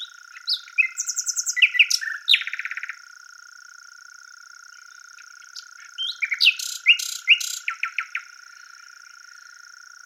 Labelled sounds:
Common Nightingale (Luscinia megarhynchos)
- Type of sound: song